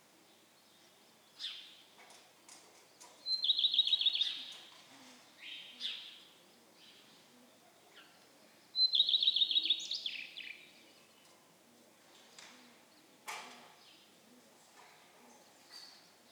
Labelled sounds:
Common Redstart (Phoenicurus phoenicurus)